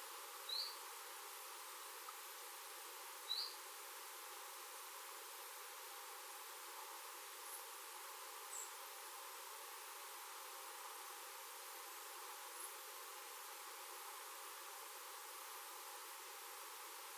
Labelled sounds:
Common Chiffchaff (Phylloscopus collybita)
- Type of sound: call